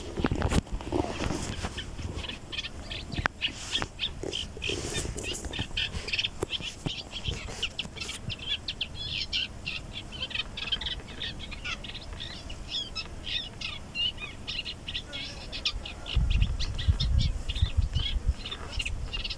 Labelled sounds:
Eurasian Reed Warbler (Acrocephalus scirpaceus)